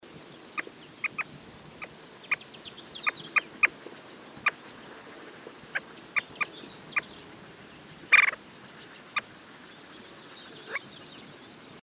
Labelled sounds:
Pallas's Sandgrouse (Syrrhaptes paradoxus)
- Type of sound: call
- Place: Shygan, Kazakhstan
- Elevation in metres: 886
- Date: 2011-05-29 06:08